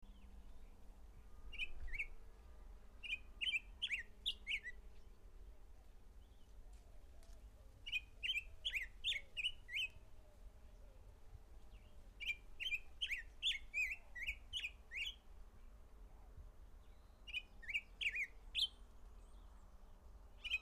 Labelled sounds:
Black-headed Grosbeak (Pheucticus melanocephalus)
- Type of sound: song
- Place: Huitzo dam, Mexico
- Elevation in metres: 1600
- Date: 2006-04-15 9:40